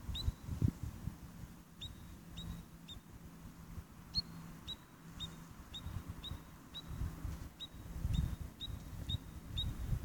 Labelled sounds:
Spotted Sandpiper (Actitis macularius)
- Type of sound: call